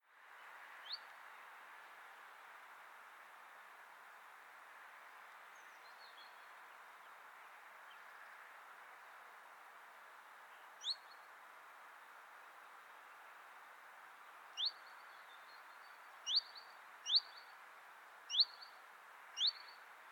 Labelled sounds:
Common Chiffchaff (Phylloscopus collybita)
- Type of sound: call
- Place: near Kennedy Quay, Cork City, County Cork, Ireland
- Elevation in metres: 0
- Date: 2020-12-24 15:54
- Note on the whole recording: Persistent calling from a wintering Common Chiffchaff as it moved around in low scrub in a derelict industrial site. Some noise reduction applied, also high pass filter below 2kHz